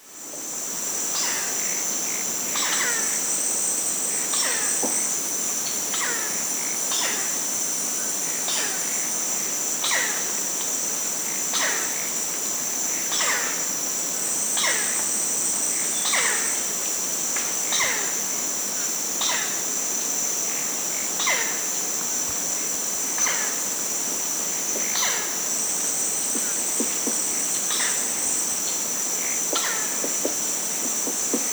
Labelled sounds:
Red-necked Woodpecker (Campephilus rubricollis)
- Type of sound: call
- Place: Porto Alegre camp -- Biological Dynamics of Forest Fragments Project, Brazil
- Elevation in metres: 150
- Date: 2018-07-09 09:43